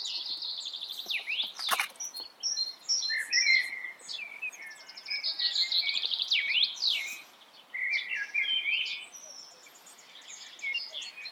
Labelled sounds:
Great Tit (Parus major)
- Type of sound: call